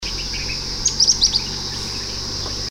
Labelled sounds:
Bar-winged Flycatcher-shrike (Hemipus picatus)
- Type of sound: flight call, song
- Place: Jim Corbett National Park (near Teda), Nainital, Uttarakhand, India
- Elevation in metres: 480
- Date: 2012-11-08 09:30
- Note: some bird in hunting party